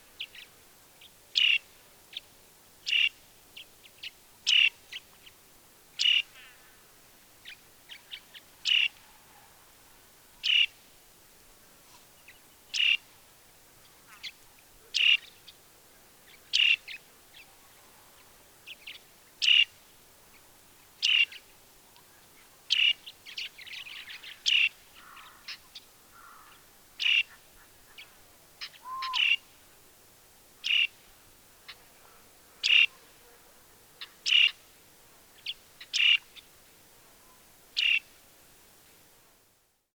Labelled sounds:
Great Grey Shrike (Lanius excubitor)
- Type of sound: song